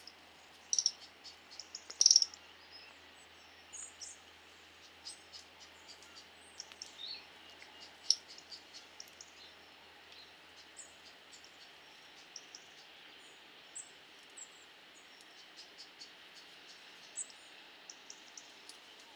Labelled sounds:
Red-breasted Flycatcher (Ficedula parva)
- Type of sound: call